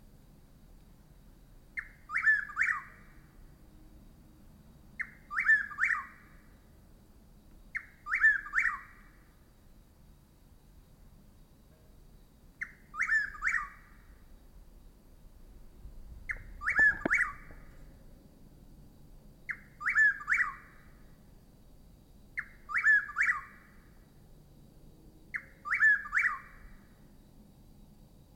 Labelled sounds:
Chuck-will's-widow (Antrostomus carolinensis)
- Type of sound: song
- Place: Talladega NF, Cleburne County, Alabama, United States
- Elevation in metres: 340
- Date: 2017-05-12 23:00